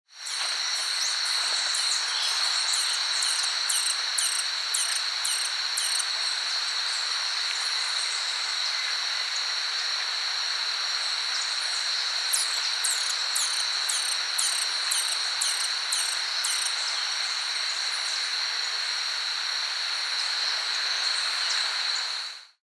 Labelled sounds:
Copper-rumped Hummingbird (Saucerottia tobaci)
- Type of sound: song
- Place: Asa Wright Nature Centre, Trinidad & Tobago
- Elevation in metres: 280
- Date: 2019-02-19 07:00
- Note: Natural song from a bird perched on dead twigs over driveway to lodge